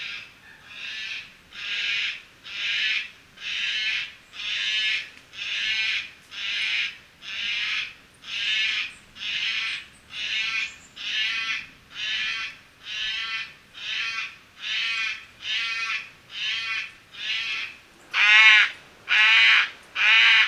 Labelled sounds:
Yellow-tailed Black Cockatoo (Zanda funerea)
- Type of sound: call